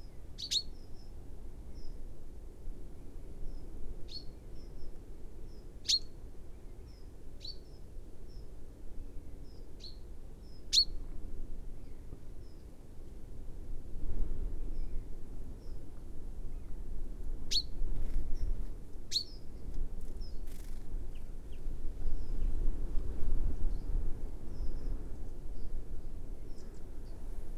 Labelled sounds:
Common Chaffinch (Fringilla coelebs)
- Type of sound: call